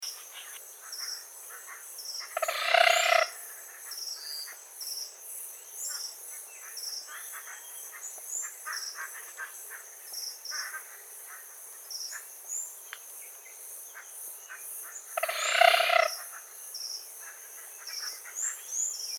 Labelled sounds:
African Broadbill (Smithornis capensis)
- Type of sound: song
- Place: Gwabi River Lodge, Kafue River, Zambia
- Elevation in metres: 380
- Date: 2020-02-11